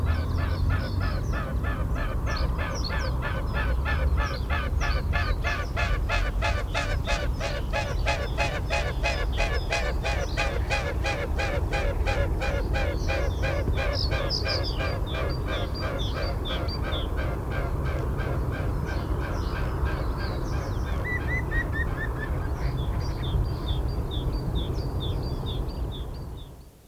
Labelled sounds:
Mute Swan (Cygnus olor)
- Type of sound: wing beats
- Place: Houghton Regis, Central Bedfordshire, England, United Kingdom
- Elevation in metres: 120
- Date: 2000-03-20
- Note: Mute swan wing beats ... not filtered ... parabolic ... downloaded in mono ... back ground noise ... recorded early morning